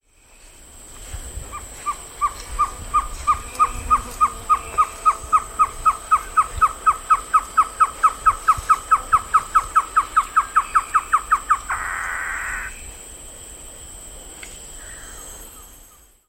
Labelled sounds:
Great Antshrike (Taraba major)
- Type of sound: song
- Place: Rio Grande forest reserve, Bolívar, Venezuela
- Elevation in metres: 160
- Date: 2015-02-07 11:00